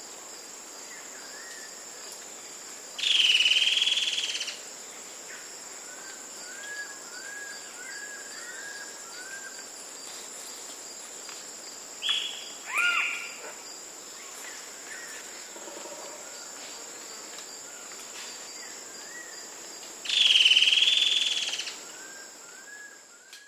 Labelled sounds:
Spot-throated Woodcreeper (Certhiasomus stictolaemus)
- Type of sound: song